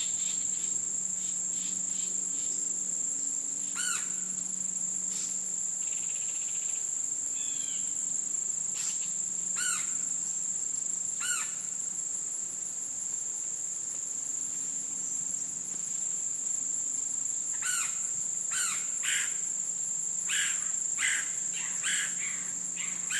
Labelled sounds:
Red-headed Woodpecker (Melanerpes erythrocephalus)